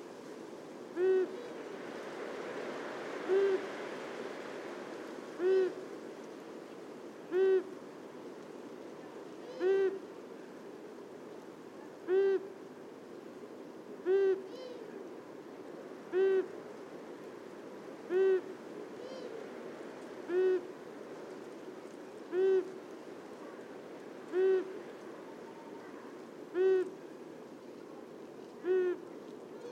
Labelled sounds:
Long-eared Owl (Asio otus)
- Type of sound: call